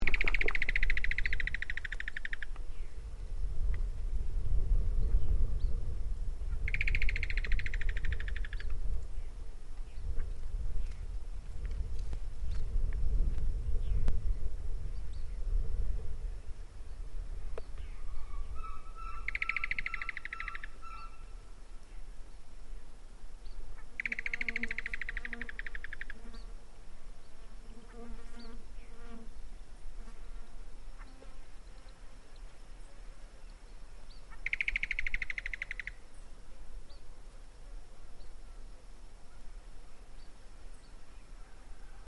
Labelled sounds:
Elegant Crescentchest (Melanopareia elegans)
- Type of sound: song
- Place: Chaparri Lodge, Lambayeque, Peru
- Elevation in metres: 440
- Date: 2011-05-09 18:22
- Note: Dry ticking song at moderate speed. Bird was off side of road in scrub and cactus, 4-5m distant. Very light sporadic wind noise